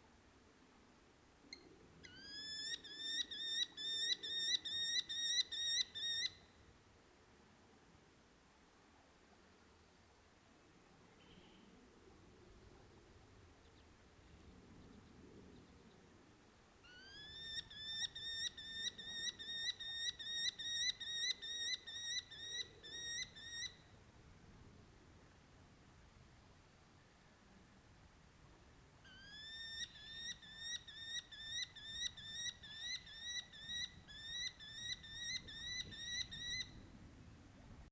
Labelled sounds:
Merlin (Falco columbarius)
- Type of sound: call